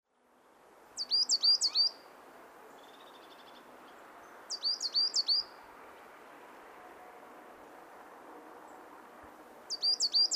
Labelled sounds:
Coal Tit (Periparus ater)
- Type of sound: song
- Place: Białystok, Podlaskie Voivodeship, Poland
- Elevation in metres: 130
- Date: 2017-01-21 13:00
- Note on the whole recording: habitat: urban garden area behaviour: single bird foraging in pine canopy